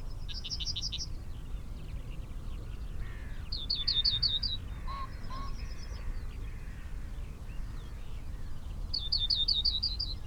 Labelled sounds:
Yellowhammer (Emberiza citrinella)